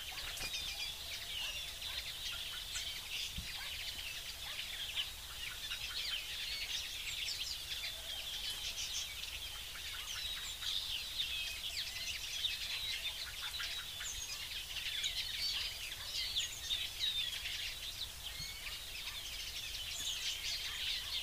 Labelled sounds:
Common Linnet (Linaria cannabina)